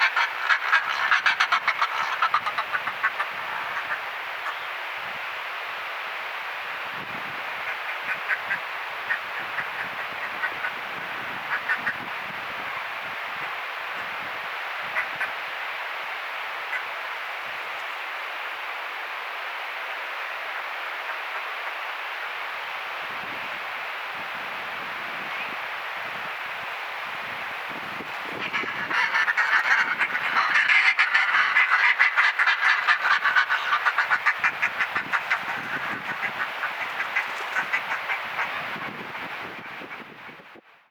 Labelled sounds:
Northern Fulmar (Fulmarus glacialis)
- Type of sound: call